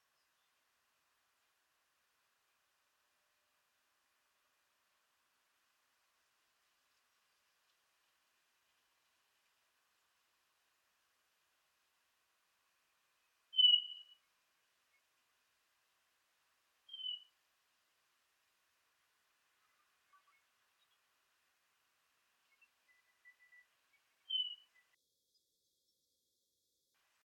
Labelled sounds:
European Golden Plover (Pluvialis apricaria)
- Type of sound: flight call